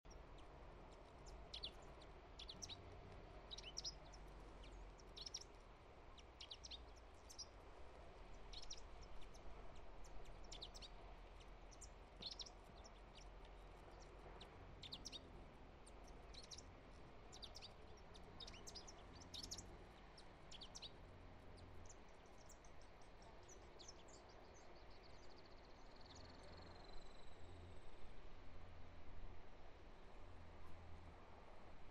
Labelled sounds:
Giant Conebill (Conirostrum binghami)
- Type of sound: call
- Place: Cerro Tunari, Cochabamba, Bolivia
- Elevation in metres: 3500
- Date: 2016-09-11 12:30
- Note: Two foraging individuals